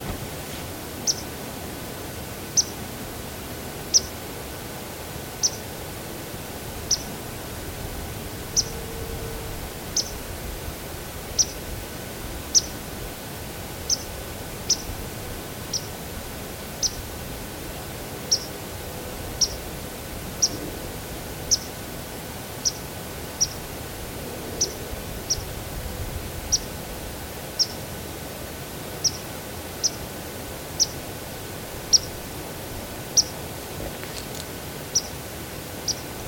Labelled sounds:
Swamp Sparrow (Melospiza georgiana)
- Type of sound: call
- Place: South Amboy, Middlesex County, New Jersey, United States
- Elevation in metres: 0
- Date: 2021-01-08 07:00